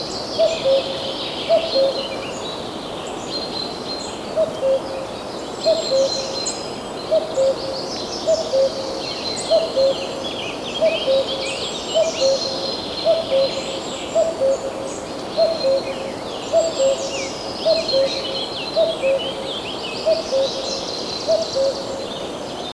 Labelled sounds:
Common Cuckoo (Cuculus canorus)
- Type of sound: song